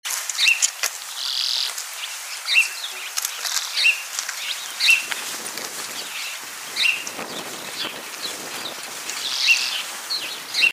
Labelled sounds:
Arctic Redpoll (Acanthis hornemanni)
- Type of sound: song
- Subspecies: exilipes
- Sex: male
- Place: Skallelv, Vadsø, Troms Og Finnmark, Norway
- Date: 2011-05-10